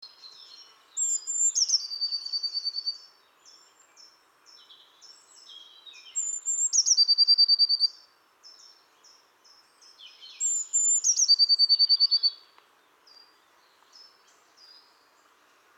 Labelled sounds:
Eurasian Blue Tit (Cyanistes caeruleus)
- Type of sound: song
- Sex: male
- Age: adult
- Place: Opoul-Périllos, Pyrénées-Orientales, Languedoc-Roussillon, France
- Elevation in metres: 300
- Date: 2020-03-05 10:30